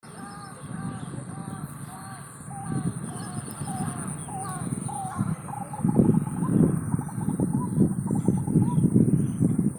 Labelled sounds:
White-breasted Waterhen (Amaurornis phoenicurus)
- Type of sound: call
- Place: Sai, Raigad, Maharashtra, India
- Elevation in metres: 10
- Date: 2018-06-24 12:00